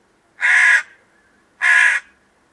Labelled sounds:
Hooded Crow (Corvus cornix)
- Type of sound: call
- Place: Berlin-Kreuzberg, Germany
- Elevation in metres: 40
- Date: 2022-08-08 10:34